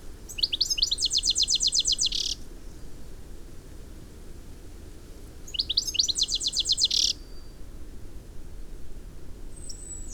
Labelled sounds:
European Goldfinch (Carduelis carduelis)
- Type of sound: song